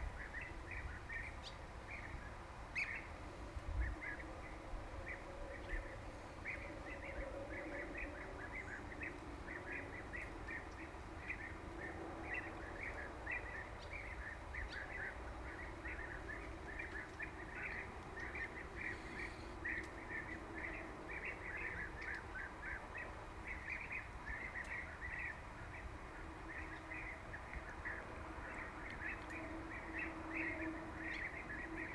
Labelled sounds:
European Bee-eater (Merops apiaster)
- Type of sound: flight call